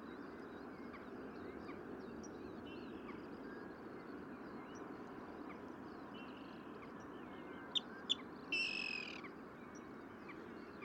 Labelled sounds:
Water Rail (Rallus aquaticus)
- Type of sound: call